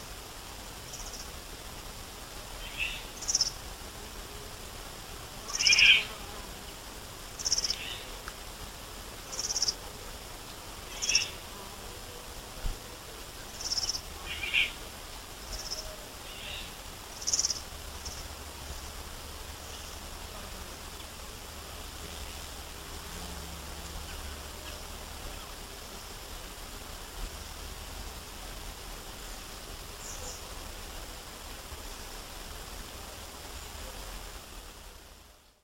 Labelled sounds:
Eurasian Golden Oriole (Oriolus oriolus)